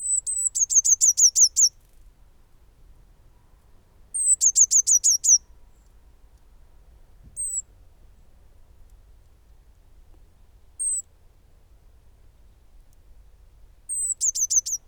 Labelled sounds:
Eurasian Blue Tit (Cyanistes caeruleus)
- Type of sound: call